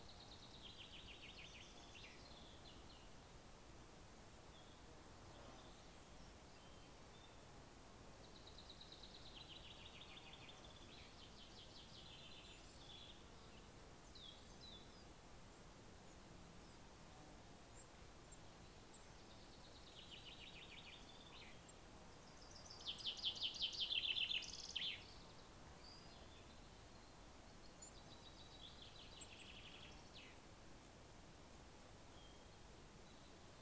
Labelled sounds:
Common Chaffinch (Fringilla coelebs)
- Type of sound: song